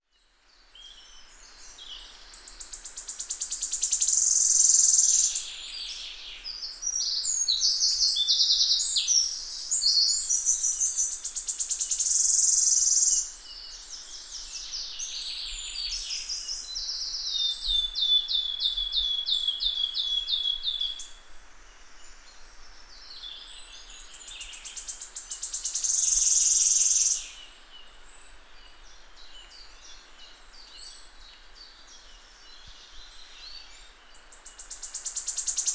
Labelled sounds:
Wood Warbler (Phylloscopus sibilatrix)
- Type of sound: song
- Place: Beddgelert, Gwynedd, Wales, United Kingdom
- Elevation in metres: 50
- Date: 2023-05-24 07:50